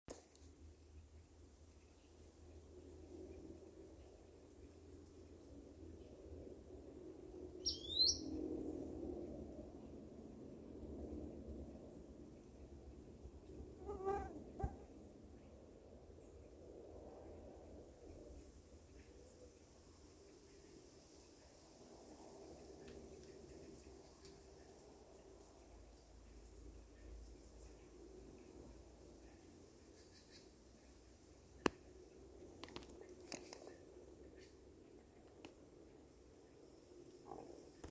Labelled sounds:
Forest Elaenia (Myiopagis gaimardii)
- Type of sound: song
- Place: Refugio Biológico de Mbaracayú (near Salto del Guairá), Salto del Guairá, Canindeyú, Paraguay
- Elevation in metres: 260
- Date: 2022-05-22 11:23